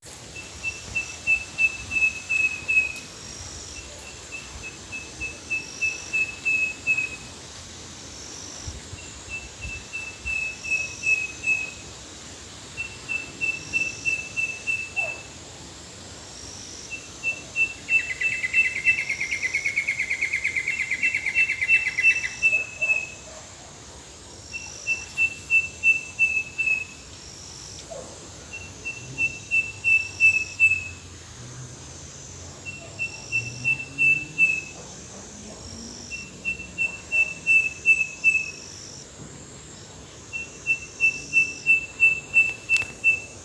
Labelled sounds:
Eastern Yellow Robin (Eopsaltria australis)
- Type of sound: call
- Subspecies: chrysorrhos
- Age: adult
- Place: Bilambil Heights, New South Wales, Australia
- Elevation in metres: 0
- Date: 2020-10-20 17:42